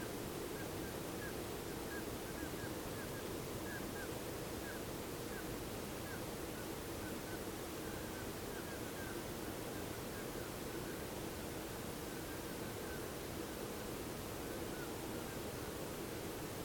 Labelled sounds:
Common Scoter (Melanitta nigra)
- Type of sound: call, flight call, nocturnal flight call
- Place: Filey, North Yorkshire, England, United Kingdom
- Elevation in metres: 50
- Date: 2024-03-15 00:56